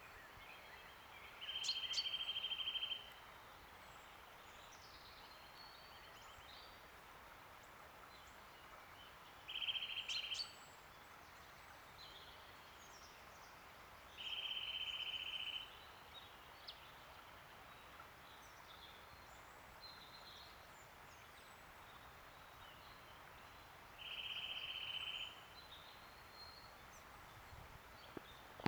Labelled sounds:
Eurasian Nuthatch (Sitta europaea)